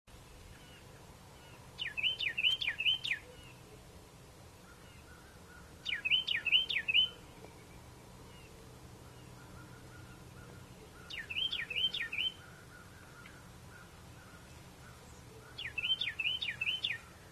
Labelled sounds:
Carolina Wren (Thryothorus ludovicianus)
- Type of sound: song
- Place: Route 751 (west of Prospect), Prince Edward County, Virginia, United States
- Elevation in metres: 190
- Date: 2016-01-28 08:55
- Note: This is audio taken from a mov file recorded with a Canon EOS 70D camera, converted mov to m4a to mp3 . Video does not show the bird